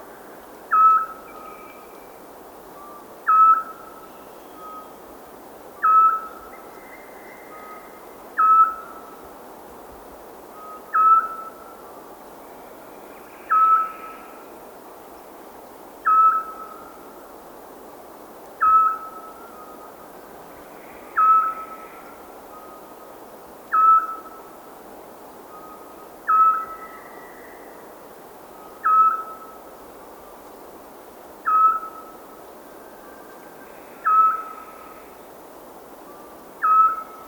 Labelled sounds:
Eurasian Scops Owl (Otus scops)
- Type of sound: song